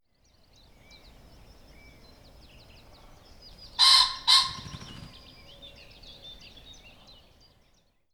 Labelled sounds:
Common Pheasant (Phasianus colchicus)
- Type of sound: song
- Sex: male
- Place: Polanica-Zdrój, kłodzki, Województwo dolnośląskie, Poland
- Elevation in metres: 380
- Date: 2019-05-01 05:51
- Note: Countryside, ZOOM H1n